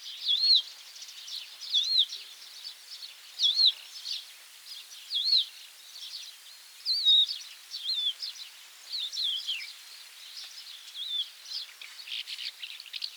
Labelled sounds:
Crested Lark (Galerida cristata)